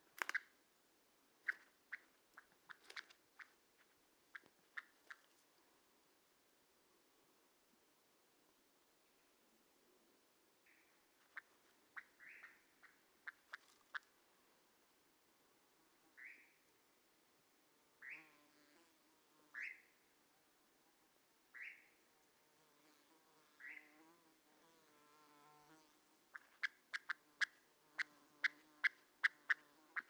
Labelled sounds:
European Nightjar (Caprimulgus europaeus)